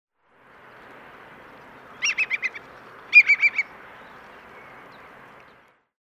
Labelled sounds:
Willet (Tringa semipalmata)
- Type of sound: call
- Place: J Street Marina, Chula Vista, San Diego Co, California, United States
- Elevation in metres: 0
- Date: 2019-08-20 06:45